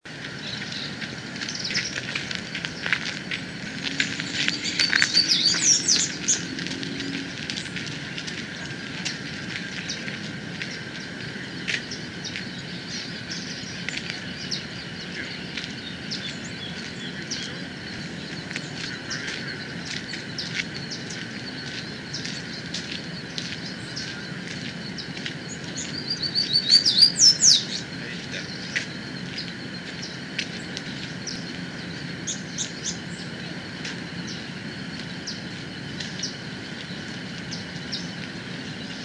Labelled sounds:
Golden-crowned Warbler (Basileuterus culicivorus)
- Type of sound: song
- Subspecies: azarae
- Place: Reserva Ecológica Costanera Sur, Buenos Aires, Argentina
- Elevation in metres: 0
- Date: 2005-04-30